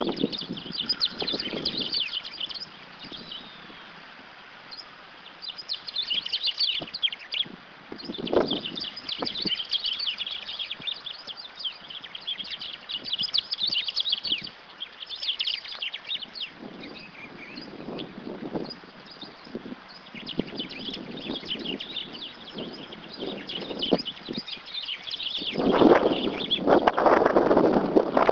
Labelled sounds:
Black-throated Saltator (Saltatricula atricollis)
- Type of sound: song
- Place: Parque Nacional de Jericoacoara, Jijoca de Jericoacoara, Ceara, Brazil
- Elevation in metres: 12
- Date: 2009-08-14 06:00